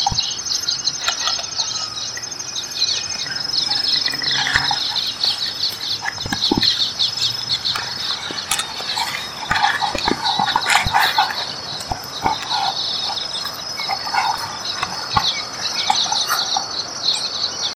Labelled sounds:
Common Waxbill (Estrilda astrild)
- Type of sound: song